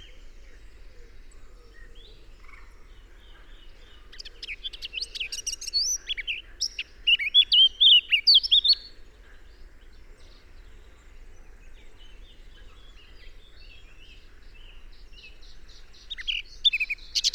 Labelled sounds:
Eurasian Blackcap (Sylvia atricapilla)
- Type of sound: song